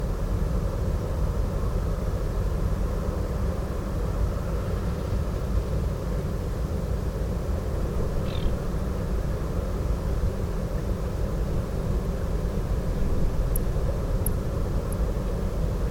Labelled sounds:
Baillon's Crake (Zapornia pusilla)
- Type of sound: nocturnal flight call
- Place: Devesa de L'Albufera, Valencia, Spain
- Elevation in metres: 0
- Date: 2024-04-02 03:30